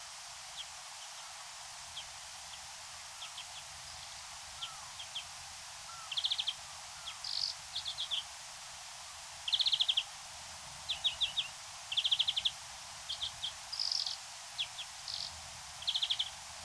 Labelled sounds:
European Greenfinch (Chloris chloris)
- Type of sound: call, song
- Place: Straumsbukta SNI, Norway
- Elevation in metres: 10
- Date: 2013-03-16 07:00
- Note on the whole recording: Telinga stereo PIP Zoom H4n Cut from 2 hour long field-recording